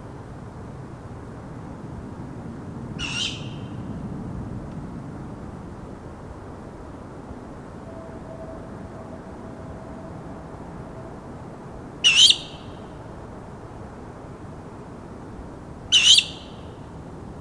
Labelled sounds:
Tawny Owl (Strix aluco)
- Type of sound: begging call